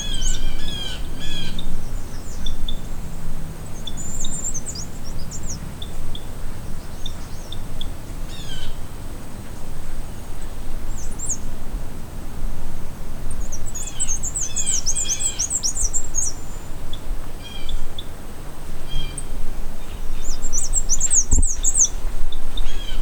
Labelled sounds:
Black-and-white Warbler (Mniotilta varia)
- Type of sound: song